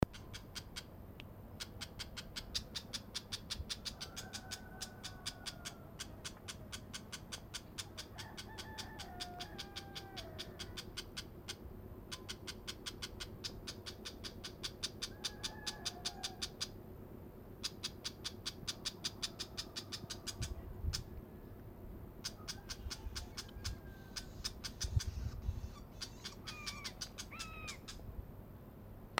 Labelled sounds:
Red-backed Shrike (Lanius collurio)
- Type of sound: alarm call
- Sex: male
- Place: Volovets', Volovets'kyi district, Zakarpats'ka oblast, Ukraine
- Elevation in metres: 600
- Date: 2018-08-15 13:30